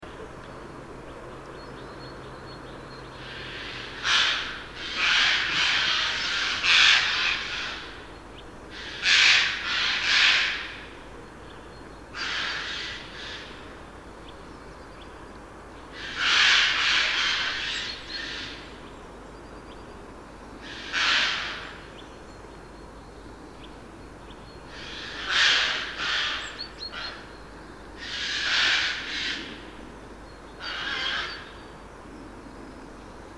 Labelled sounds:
Eurasian Jay (Garrulus glandarius)
- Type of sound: call
- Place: Arrondissement de Vichy (near Le Breuil), Allier, Auvergne-Rhône-Alpes, France
- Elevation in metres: 400
- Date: 2024-01-27 10:00